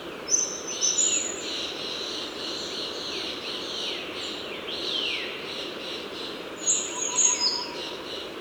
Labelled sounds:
Snowy-browed Flycatcher (Ficedula hyperythra)
- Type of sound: call
- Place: Lalashan, Taiwan
- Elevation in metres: 1600
- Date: 2021-04-07 08:30